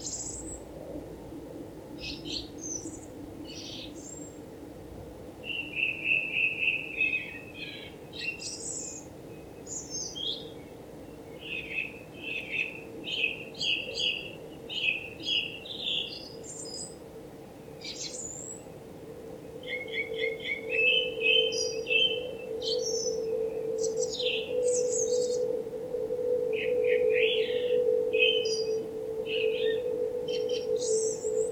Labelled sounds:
Song Thrush (Turdus philomelos)
- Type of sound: song